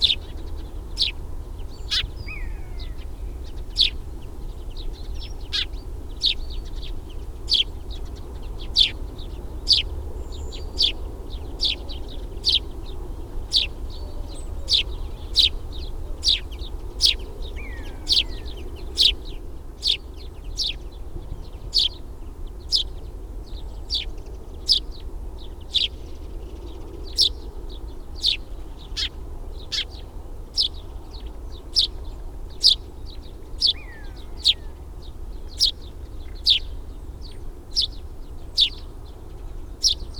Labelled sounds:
Eurasian Tree Sparrow (Passer montanus)
- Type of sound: call